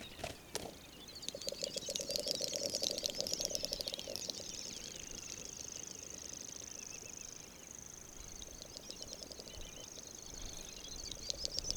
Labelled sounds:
Great Snipe (Gallinago media)
- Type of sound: song